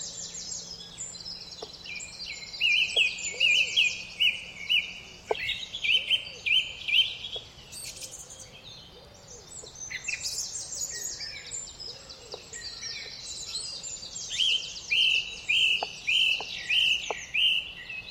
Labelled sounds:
Song Thrush (Turdus philomelos)
- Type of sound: song